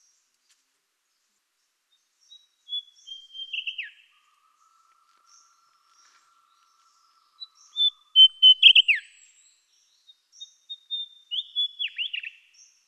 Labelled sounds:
Grey-bellied Tesia (Tesia cyaniventer)
- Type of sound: song